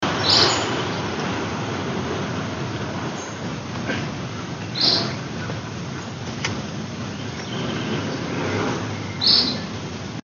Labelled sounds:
Tropical Pewee (Contopus cinereus)
- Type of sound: song
- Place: Parque de la Familia, Planes de Renderos, Panchimalco, S.S., El Salvador
- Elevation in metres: 1000
- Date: 2014-04-25 16:30